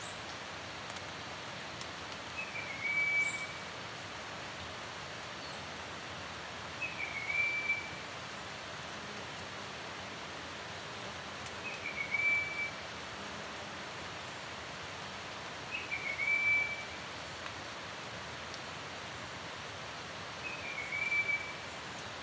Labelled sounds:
Rusty-breasted Wren-Babbler (Gypsophila rufipectus)